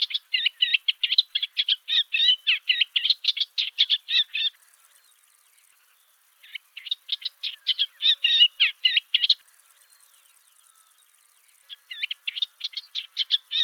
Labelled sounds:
Eastern Olivaceous Warbler (Iduna pallida)
- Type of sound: song